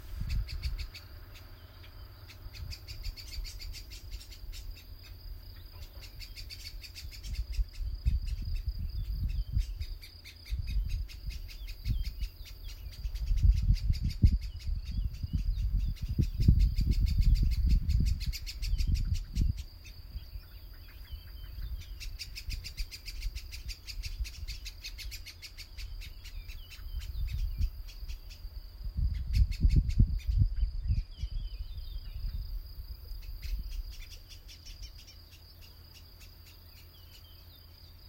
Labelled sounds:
Common Blackbird (Turdus merula)
- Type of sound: alarm call
- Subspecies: azorensis
- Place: Terceira Island, Azores, Portugal
- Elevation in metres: 30
- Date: 2019-08-08 09:30